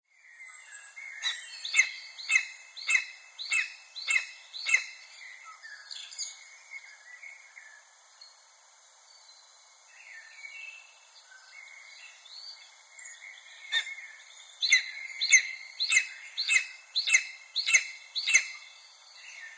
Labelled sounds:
Lesser Spotted Eagle (Clanga pomarina)
- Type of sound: call
- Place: Madonas novads, Vidzeme, Latvia
- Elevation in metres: 100
- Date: 2016-05-19 20:49
- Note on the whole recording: Female(?) on nest. Recorded from webcam Lesser spotted eagle (Mazais erglis) 2 Madonas novads, Vidzeme, Latvia